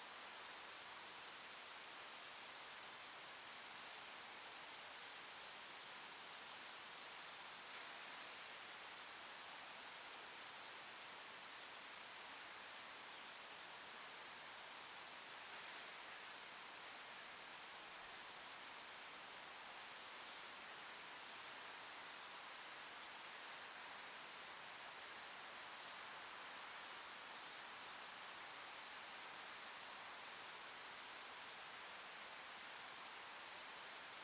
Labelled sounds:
Goldcrest (Regulus regulus)
- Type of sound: call